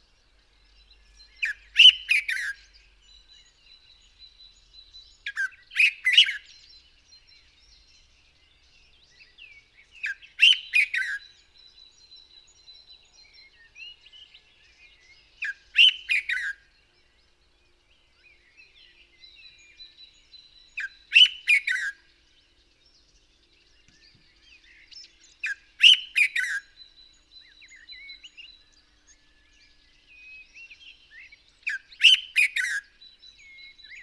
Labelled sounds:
White-spectacled Bulbul (Pycnonotus xanthopygos)
- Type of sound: song